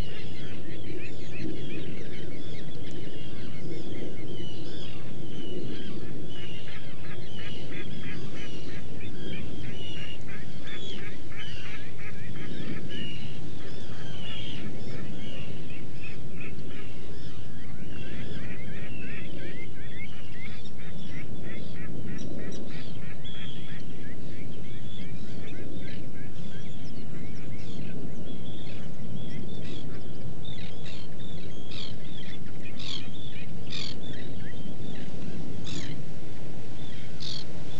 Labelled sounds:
Arctic Tern (Sterna paradisaea)
- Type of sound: flight call